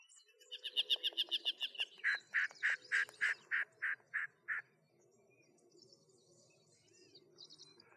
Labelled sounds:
Yellow-breasted Chat (Icteria virens)
- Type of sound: flight song
- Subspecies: virens
- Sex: male
- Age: adult
- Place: Prairie State Park, MO, United States
- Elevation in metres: 260
- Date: 2023-05-09 07:21
- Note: one flight song, descending from a higher perch to the undergrowth, stopping singing then; includes OK audible wingbeats